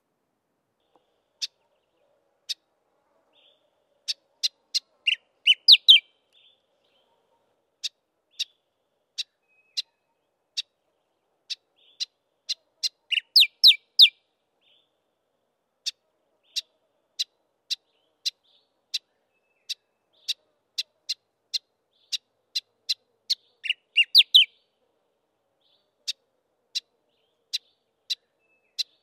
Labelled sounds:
Grey Sunbird (Cyanomitra veroxii)
- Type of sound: song
- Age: adult
- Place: Ndlambe Local Municipality (near Seafield), Western District, Eastern Cape, South Africa
- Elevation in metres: 70
- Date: 2021-02-19 10:00
- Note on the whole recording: Bird heard singing from a thick bush near a small wooded stream in the early morning in mid summer